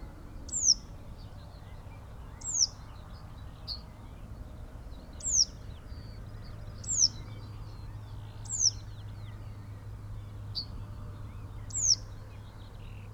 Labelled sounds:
Western Yellow Wagtail (Motacilla flava)